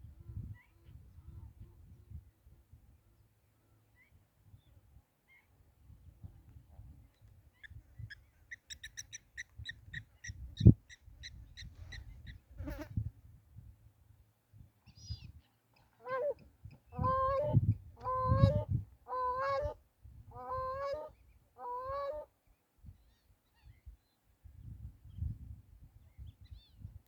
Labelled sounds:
Grey Crowned Crane (Balearica regulorum)
- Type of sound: call